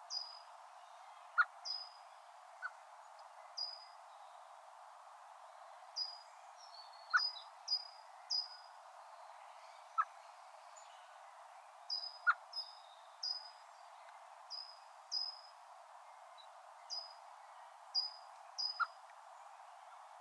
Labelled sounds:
Common Blackbird (Turdus merula)
- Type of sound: call